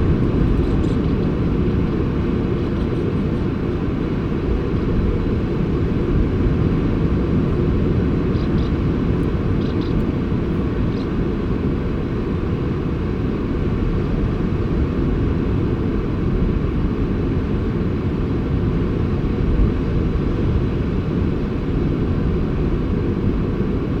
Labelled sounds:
Sand Martin (Riparia riparia)